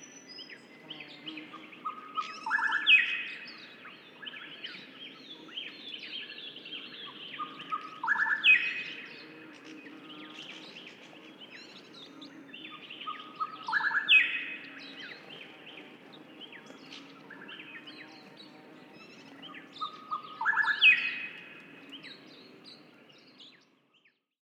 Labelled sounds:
Grey Shrikethrush (Colluricincla harmonica)
- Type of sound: song